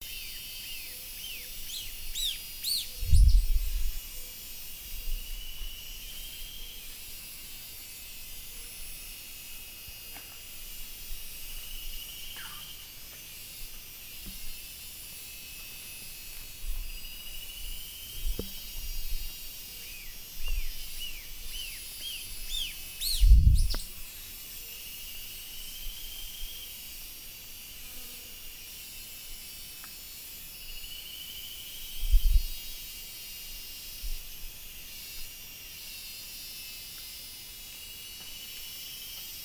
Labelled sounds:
Golden-headed Manakin (Ceratopipra erythrocephala)
- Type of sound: song
- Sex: male
- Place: Torti, San Francisco Nature Reserve, Panama
- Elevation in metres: 320
- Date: 2017-02-09 08:36
- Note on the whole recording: This male Golden-headed Manakin repeatedly flew from out of view below me, landed on a branch about 4 m above my head, then sang as he took flight and zipped back down the hill. Here he sings at 0:01, 0:20, 0:48, and 1:26. This was the first Golden-headed Manakin I had ever seen